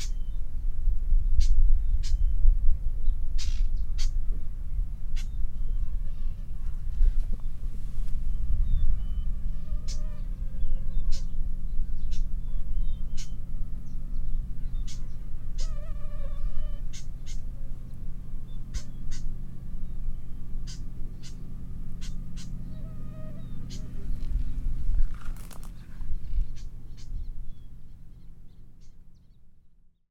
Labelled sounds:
Eurasian Reed Warbler (Acrocephalus scirpaceus)
- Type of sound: call